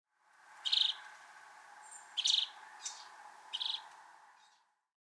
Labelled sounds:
Alpine Accentor (Prunella collaris)
- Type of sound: flight call
- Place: Cordes-sur-Ciel, Tarn, Occitanie, France
- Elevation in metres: 280
- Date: 2022-12-12 07:55